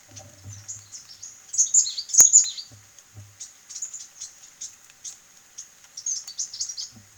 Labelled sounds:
Island Leaf Warbler (Phylloscopus poliocephalus)
- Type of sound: song
- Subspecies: bougainvillei
- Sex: male
- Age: adult
- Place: Mt. Balbi, Autonomous Region of Bougainville, Papua New Guinea
- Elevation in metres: 2433
- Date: 2022-11-05 17:32
- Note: most probably the same individual as XC828349